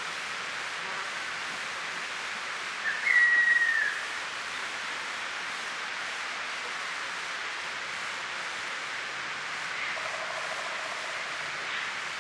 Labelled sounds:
Cinnamon Attila (Attila cinnamomeus)
- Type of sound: call